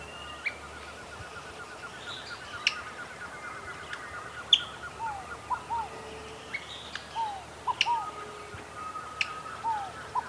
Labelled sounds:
Pearly-vented Tody-Tyrant (Hemitriccus margaritaceiventer)
- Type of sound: call
- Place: Estancia Garay Cué, San Alfredo, Concepción, Paraguay
- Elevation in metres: 160
- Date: 2014-09-16 07:00